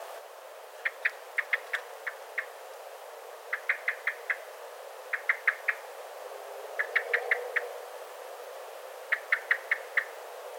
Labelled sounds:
Common Blackbird (Turdus merula)
- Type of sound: alarm call, call
- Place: Augsburg, Siebentischwald, Gassen Geräumt, Germany
- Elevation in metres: 500
- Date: 2016-01-16 11:00